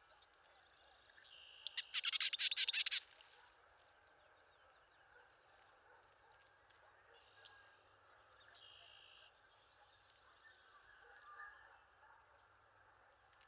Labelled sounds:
Marsh Wren (Cistothorus palustris)
- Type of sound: song